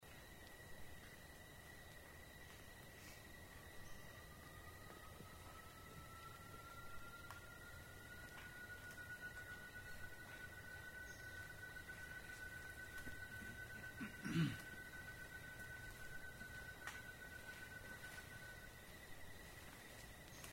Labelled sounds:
Barred Antthrush (Chamaeza mollissima)
- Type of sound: song
- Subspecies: mollissima
- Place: SFF Otun-Quimbaya, Pereira, Risaralda, C Andes, Colombia
- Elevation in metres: 2200
- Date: 2012-04-30 9:00